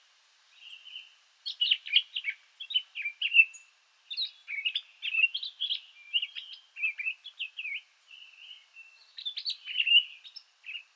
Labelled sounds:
Townsend's Solitaire (Myadestes townsendi)